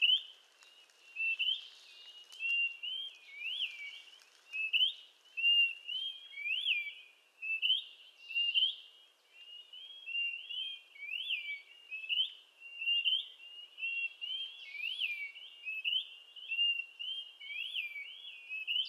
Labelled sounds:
Greater Pewee (Contopus pertinax)
- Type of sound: dawn song